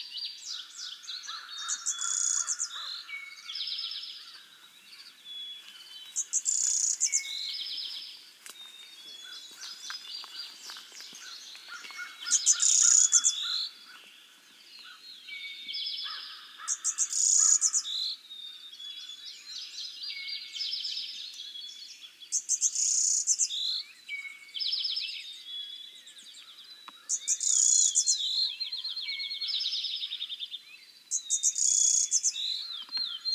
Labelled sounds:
Blue-winged Warbler (Vermivora cyanoptera)
- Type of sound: song